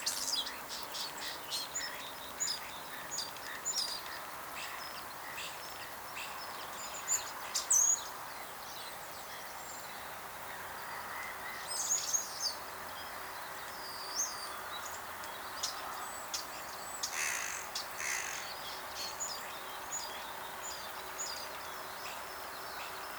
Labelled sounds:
Common Starling (Sturnus vulgaris)